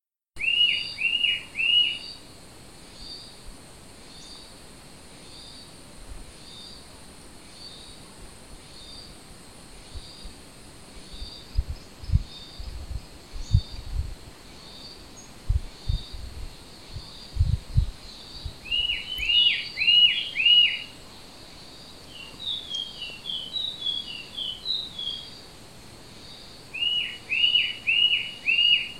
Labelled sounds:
Himalayan Cutia (Cutia nipalensis)
- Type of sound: song
- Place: San Ju, Doi Lang, Fang, Chiangmai, Thailand
- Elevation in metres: 1700
- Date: 2021-02-05 12:30